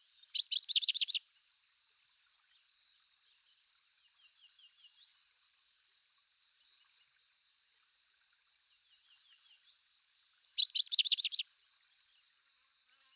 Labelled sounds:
Oaxaca Sparrow (Aimophila notosticta)
- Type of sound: song